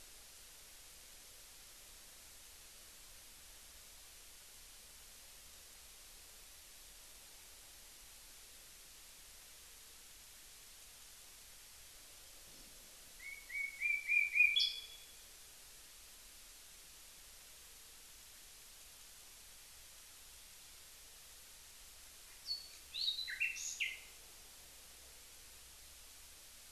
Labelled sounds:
Common Nightingale (Luscinia megarhynchos)
- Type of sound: song